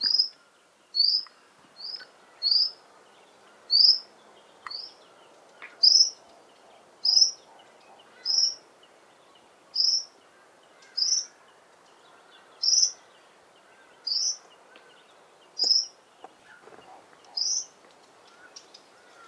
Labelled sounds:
Collared Sunbird (Hedydipna collaris)
- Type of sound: call
- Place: uMhlathuze Municipality (near Richards Bay), (South) Uthungulu DC, KwaZulu-Natal, South Africa
- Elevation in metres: 40
- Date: 2018-11-10 09:00